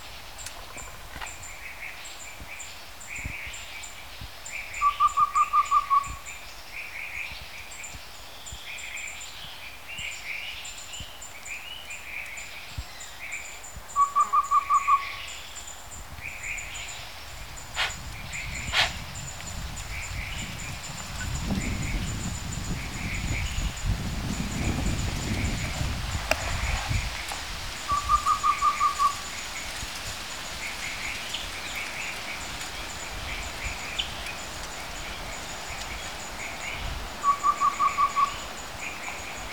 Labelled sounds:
Slender-billed Scimitar Babbler (Pomatorhinus superciliaris)
- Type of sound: song